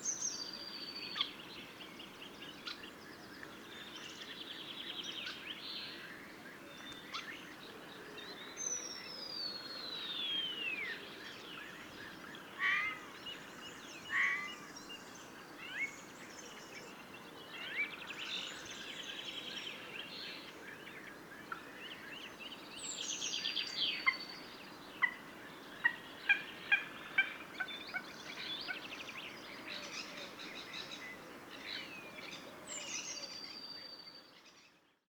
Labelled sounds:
Spotless Starling (Sturnus unicolor)
- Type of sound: song
- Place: PN de Monfrague, Extremadura, Spain
- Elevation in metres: 280
- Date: 2013-04-06 08:13